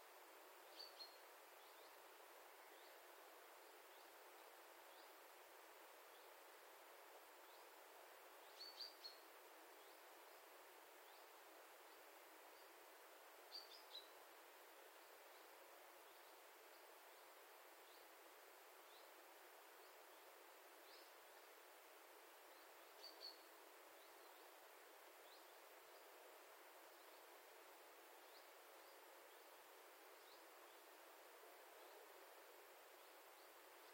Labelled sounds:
Common Chiffchaff (Phylloscopus collybita)
- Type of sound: call